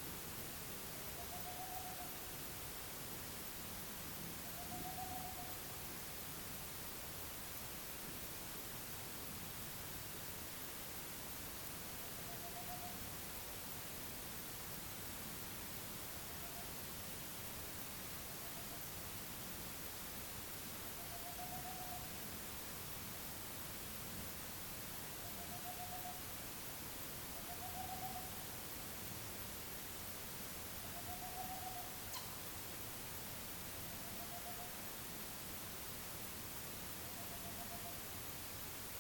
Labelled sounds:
Boreal Owl (Aegolius funereus)
- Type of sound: song